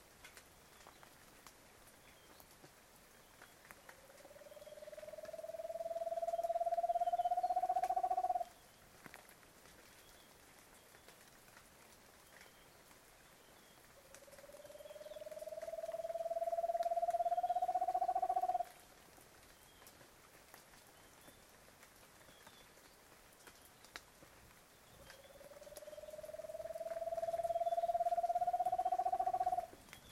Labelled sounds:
Undulated Antpitta (Grallaria squamigera)
- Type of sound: song
- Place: Reserva Yanacocha, Volcan Pichincha, Pichincha, Ecuador
- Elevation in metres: 3530
- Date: 2011-03-17 18:11
- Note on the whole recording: After playback. Distance to mic. 6m, seen as close as 2m